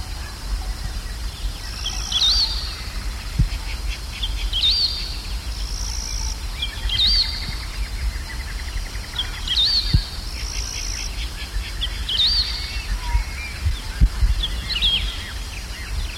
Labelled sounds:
Wedge-tailed Grass Finch (Emberizoides herbicola)
- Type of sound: song